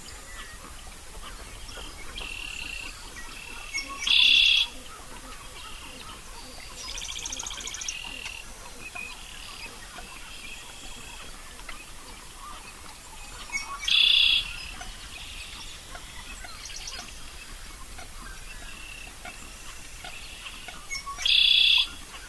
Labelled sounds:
American Coot (Fulica americana)
- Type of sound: call